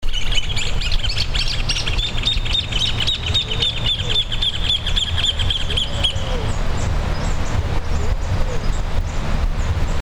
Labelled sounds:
Rufous Hornero (Furnarius rufus)
- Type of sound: song
- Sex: female, male
- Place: Santo Antônio do Pinhal, São Paulo, Brazil
- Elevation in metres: 1000
- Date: 2011-06-25 09:00